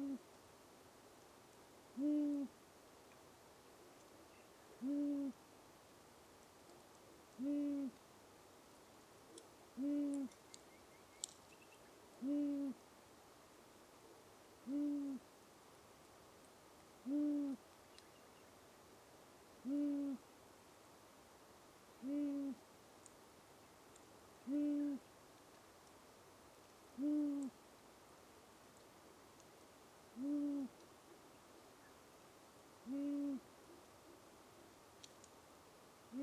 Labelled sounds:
Long-eared Owl (Asio otus)
- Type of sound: call